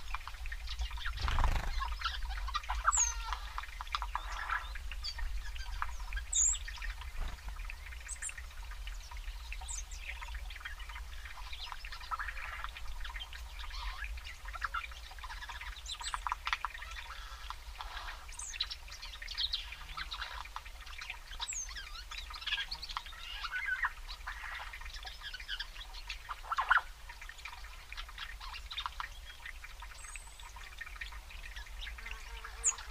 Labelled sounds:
Eurasian Jay (Garrulus glandarius)
- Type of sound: song